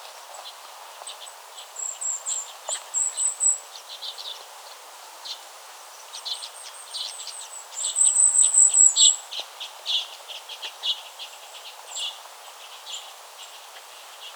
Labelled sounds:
Common Redpoll (Acanthis flammea)
- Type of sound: flight call
- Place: Eastern Region, Iceland
- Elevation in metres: 130
- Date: 2018-08-05 06:00